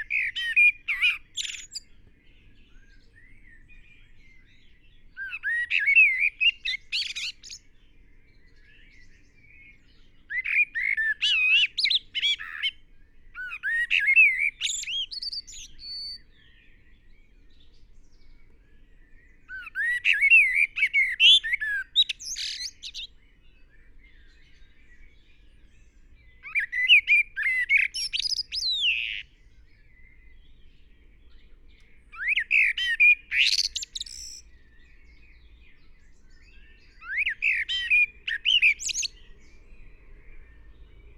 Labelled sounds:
Common Blackbird (Turdus merula)
- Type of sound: song